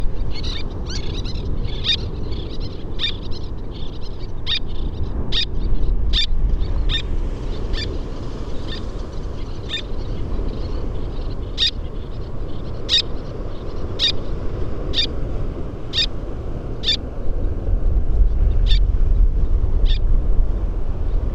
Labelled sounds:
Little Tern (Sternula albifrons)
- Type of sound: flight call
- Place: Ireland (near Kilcoole), Wicklow, County Wicklow, Ireland
- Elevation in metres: 30
- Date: 2021-05-05 17:00